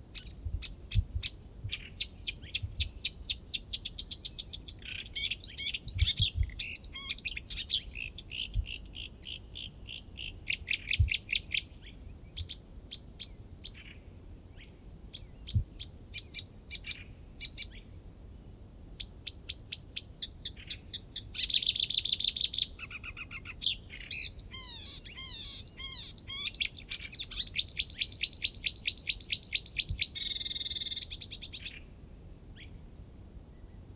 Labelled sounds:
Marsh Warbler (Acrocephalus palustris)
- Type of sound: song